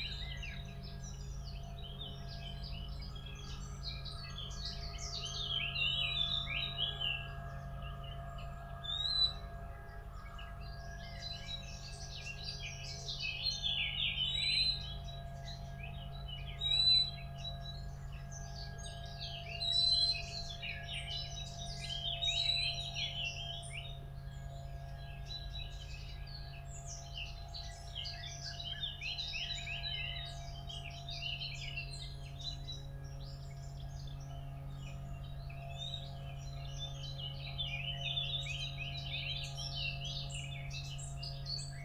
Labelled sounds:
Water Rail (Rallus aquaticus)
- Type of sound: begging call